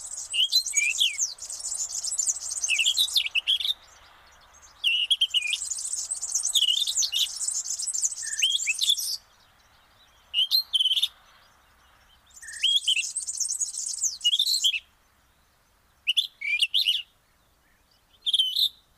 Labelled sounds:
Rufous-tailed Scrub Robin (Cercotrichas galactotes)
- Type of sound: song